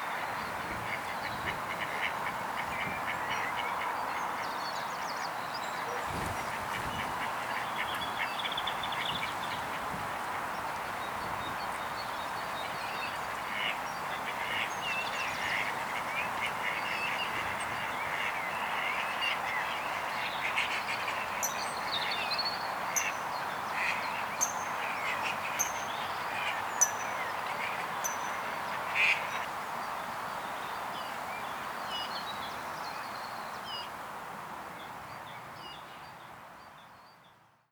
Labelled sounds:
Mallard (Anas platyrhynchos)
- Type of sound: call